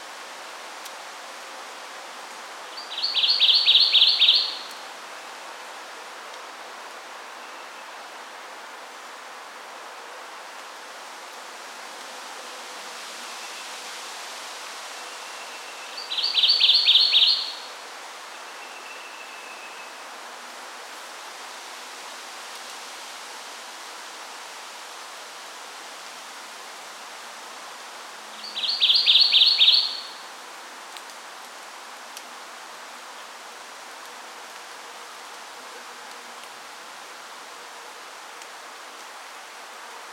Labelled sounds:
Kentucky Warbler (Geothlypis formosa)
- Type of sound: song